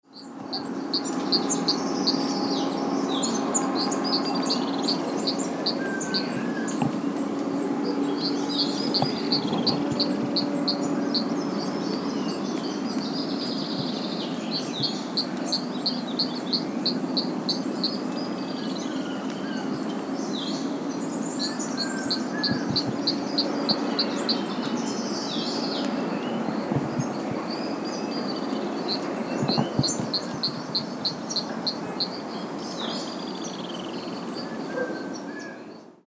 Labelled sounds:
Yellow-breasted Brushfinch (Atlapetes latinuchus)
- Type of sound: call
- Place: Parque Universitario (PUEAR), Universidad Nacional de Loja, Loja, Ecuador
- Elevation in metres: 2300
- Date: 2016-12-08 06:30